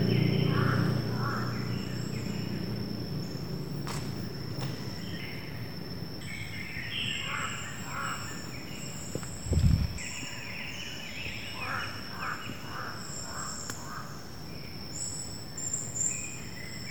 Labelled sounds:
Large-billed Crow (Corvus macrorhynchos)
- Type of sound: call
- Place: Mount Makiling, Luzon, Philippines
- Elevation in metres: 1000
- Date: 2016-02-23 05:00
- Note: No significant modification of the recording